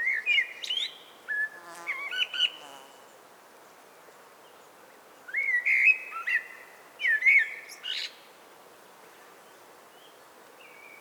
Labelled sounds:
Common Blackbird (Turdus merula)
- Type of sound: song